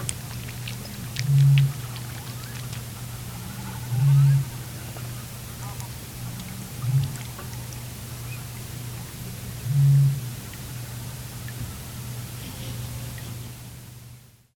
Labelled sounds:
Eurasian Bittern (Botaurus stellaris)
- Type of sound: song